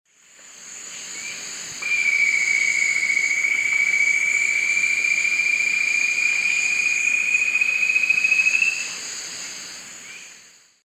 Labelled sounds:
Rufous-capped Antthrush (Formicarius colma)
- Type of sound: song
- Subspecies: nigrifrons
- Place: Orellana: Right (s) bank Río Napo opposite 'La Selva Lodge' and 'Sacha Lodge', Ecuador
- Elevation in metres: 235